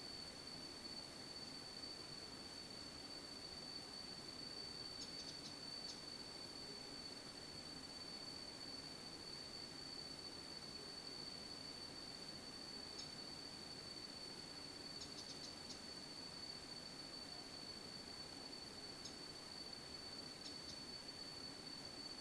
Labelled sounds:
Tablas Fantail (Rhipidura sauli)
- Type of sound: masl call